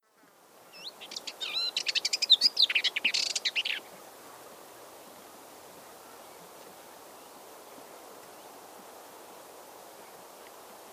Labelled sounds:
Menetries's Warbler (Curruca mystacea)
- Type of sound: song
- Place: Miankaleh Wildlife Sanctuary, Mazandaran Province, Iran
- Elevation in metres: -20
- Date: 2019-04-24 15:00